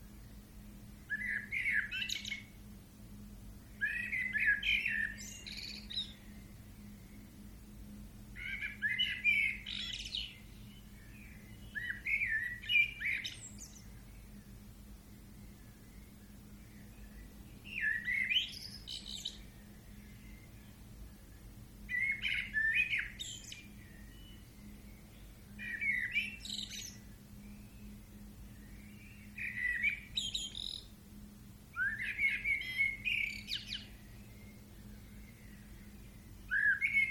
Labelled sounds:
Common Blackbird (Turdus merula)
- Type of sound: song